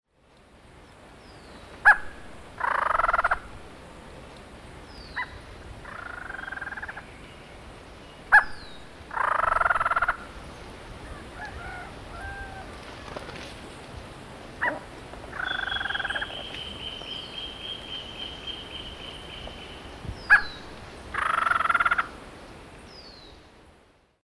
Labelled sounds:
Collared Antshrike (Thamnophilus bernardi)
- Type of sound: call, calls
- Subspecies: bernardi
- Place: Piura: N of Sullana, Peru
- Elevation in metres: 100